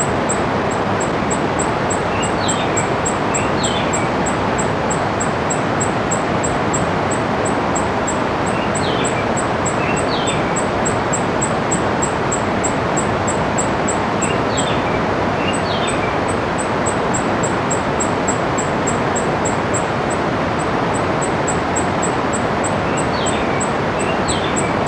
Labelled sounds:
Geoffroy's Daggerbill (Schistes geoffroyi)
- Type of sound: call